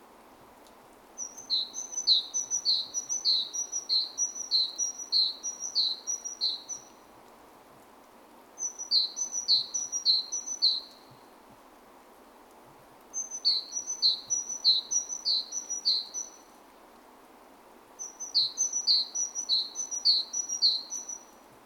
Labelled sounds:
Great Tit (Parus major)
- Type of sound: song
- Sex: male
- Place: Sirgumetsa, Luunja Parish, Tartu maakond, Estonia
- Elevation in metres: 60
- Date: 2020-02-08 10:30
- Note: Same bird as in XC525897 High-pass filter 200 Hz to reduce recorder handling noise